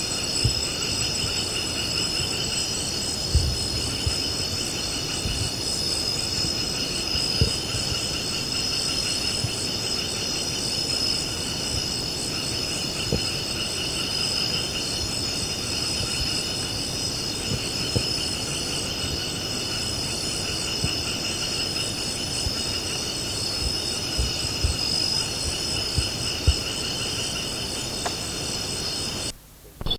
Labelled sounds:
Biak Scops Owl (Otus beccarii)
- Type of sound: song